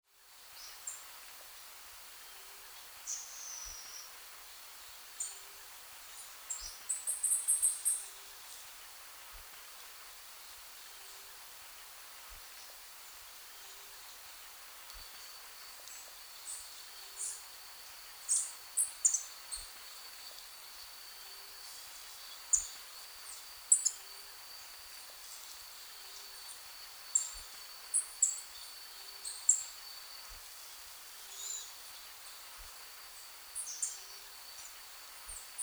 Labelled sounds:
Common Bush Tanager (Chlorospingus flavopectus)
- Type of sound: call
- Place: RNA Arrierito Antioqueño, Anorí, Antioquia, Colombia
- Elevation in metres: 1500
- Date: 2017-01-22 08:12
- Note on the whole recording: Member of a mixed flock; at mid-level. Habitat: primary forest